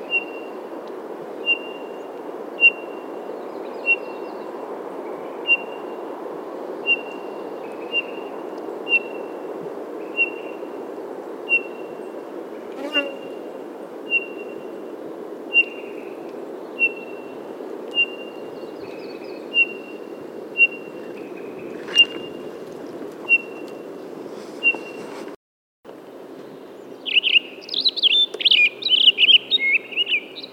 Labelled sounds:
Townsend's Solitaire (Myadestes townsendi)